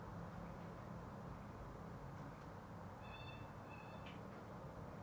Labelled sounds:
Eurasian Coot (Fulica atra)
- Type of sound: flight call
- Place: Zwijndrecht, Zwijndrecht, Zuid-Holland, Netherlands
- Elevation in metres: 0
- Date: 2019-09-01 21:30